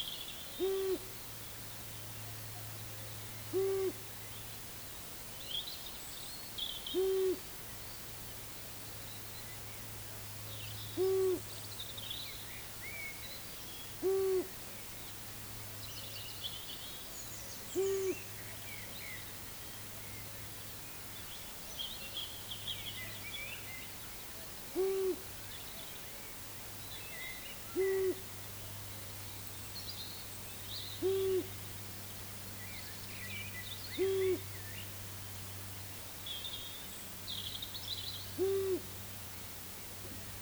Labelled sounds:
Long-eared Owl (Asio otus)
- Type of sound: song